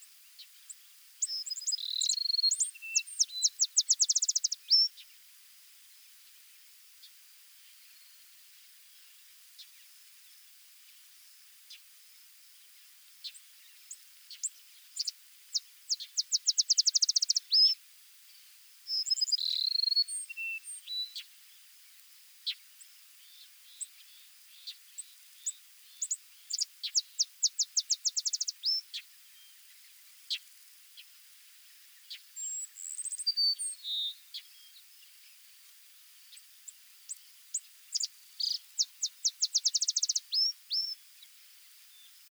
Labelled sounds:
Botteri's Sparrow (Peucaea botterii)
- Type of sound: song